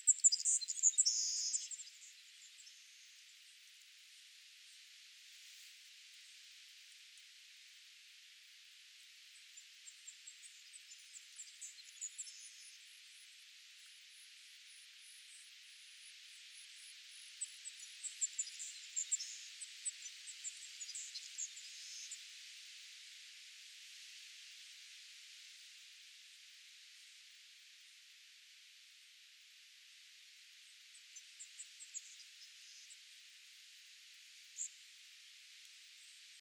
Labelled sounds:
Savannah Sparrow (Passerculus sandwichensis)
- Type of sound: song